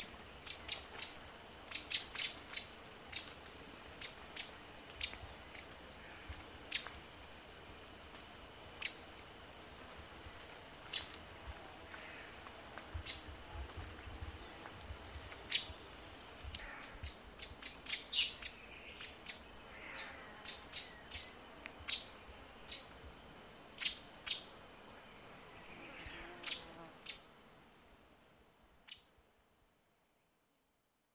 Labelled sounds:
Red-vented Malimbe (Malimbus scutatus)
- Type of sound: call, song
- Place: Parc National d'Azagny, Ivory Coast
- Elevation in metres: 10
- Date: 2017-04-30 11:00